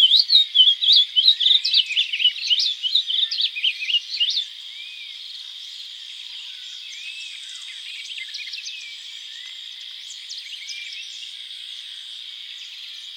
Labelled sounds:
Grey-crowned Yellowthroat (Geothlypis poliocephala)
- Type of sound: song